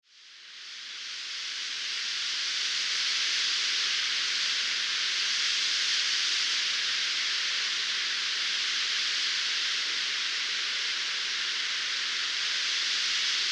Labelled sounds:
Brambling (Fringilla montifringilla)
- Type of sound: call
- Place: Rössjön, Hallandsås Skåne, Sweden
- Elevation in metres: 70
- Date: 2020-01-19 16:41